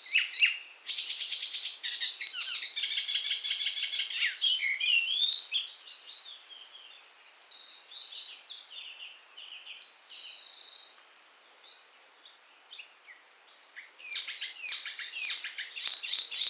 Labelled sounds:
Icterine Warbler (Hippolais icterina)